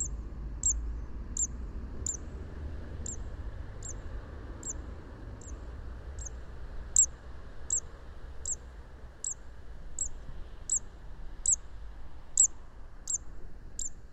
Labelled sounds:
Zitting Cisticola (Cisticola juncidis)
- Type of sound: song